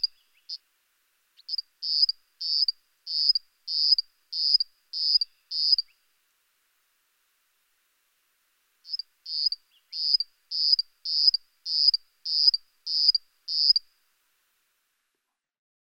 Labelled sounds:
Russet Bush Warbler (Locustella mandelli)
- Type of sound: song